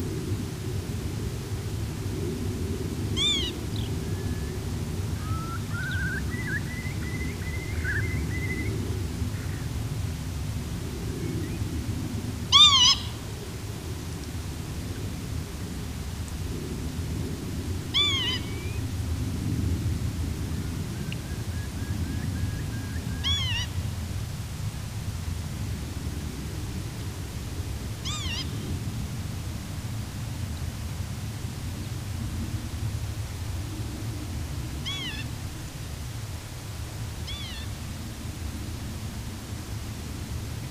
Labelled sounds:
Northern Lapwing (Vanellus vanellus)
- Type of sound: nocturnal flight call
- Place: Ireland (near Ballyvoge), Cork, County Cork, Ireland
- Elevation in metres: 50
- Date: 2021-08-29 03:00